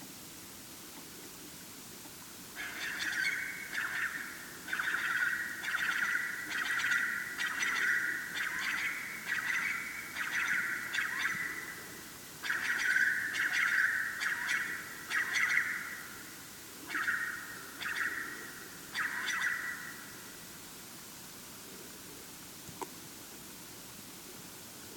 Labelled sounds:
Eurasian Curlew (Numenius arquata)
- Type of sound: alarm call